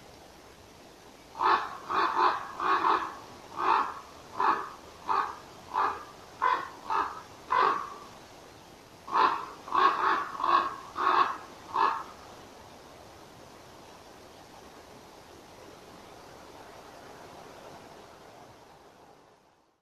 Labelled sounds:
Northern Raven (Corvus corax)
- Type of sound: call